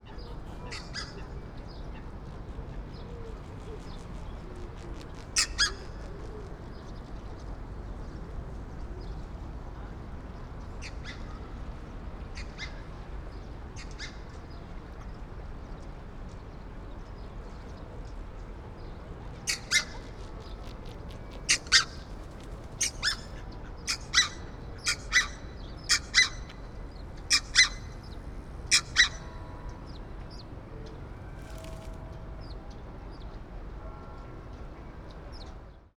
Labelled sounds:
Red-breasted Goose (Branta ruficollis)
- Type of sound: call, flight call
- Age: adult
- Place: Genève, Genève, Genève, Switzerland
- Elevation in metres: 380
- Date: 2023-04-02 11:00
- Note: We can hear the wings buzzing while flying